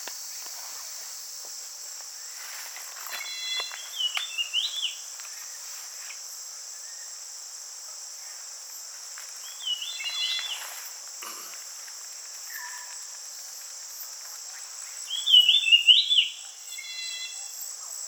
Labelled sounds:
Cream-throated White-eye (Zosterops atriceps)
- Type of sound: call
- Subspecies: fuscifrons
- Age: adult
- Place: Jailolo Selatan, West Halmahera Regency, North Maluku, Indonesia
- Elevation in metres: 100
- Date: 2022-09-17 07:30
- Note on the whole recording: Natural vocalizations of single individual Halmahera White-eye (Zosterops fuscifrons), listed on page 380 of Eaton, et al., 2021. Background calls from Halmahera Spangled Drongo